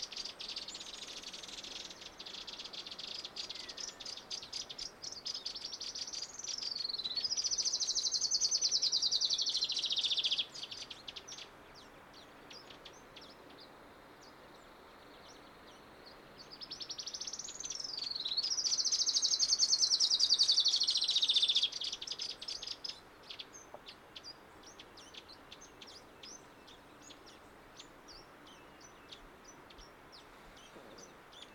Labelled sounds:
Citrine Warbler (Myiothlypis luteoviridis)
- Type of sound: call, dawn song, song
- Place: Corani Aqueduct Road, Cochabamba, Bolivia
- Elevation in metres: 2600
- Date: 2021-04-08 06:47
- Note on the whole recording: several birds of the same species, not 100% sure about ID